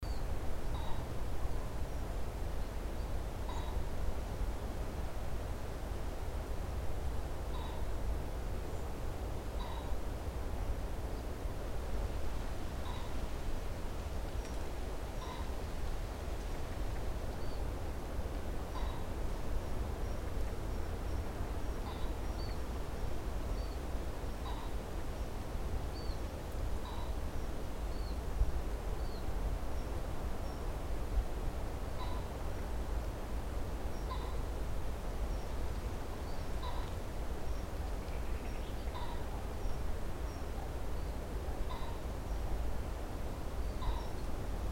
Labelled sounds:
Common Chiffchaff (Phylloscopus collybita)
- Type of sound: call
- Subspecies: tristis
- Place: North Lincolnshire, England, United Kingdom
- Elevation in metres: 0
- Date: 2020-11-16 10:00
- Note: calls of the Siberian Chiffchaff located on November 12th 2020 in a small copse of mature hawthorn with odd sycamores surrounded by flooded clay pits with reedbeds and open grass field; the same individual as the song recorded XC602180 · Common Chiffchaff · Phylloscopus collybita tristis Bird still singing but calling regularly while feeding in top of hawthorns 3-5m up; probably settled into winter territory